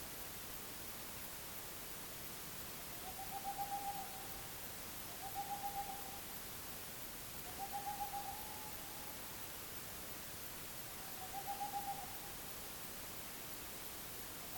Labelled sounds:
Boreal Owl (Aegolius funereus)